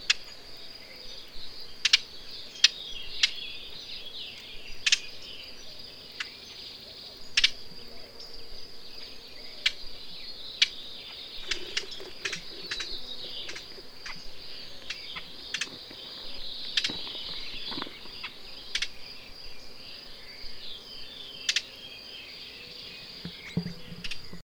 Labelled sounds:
Hooded Oriole (Icterus cucullatus)
- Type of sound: call